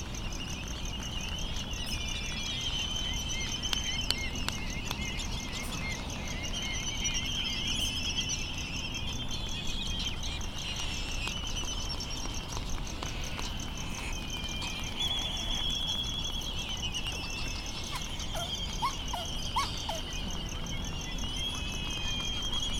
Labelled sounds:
Laysan Albatross (Phoebastria immutabilis)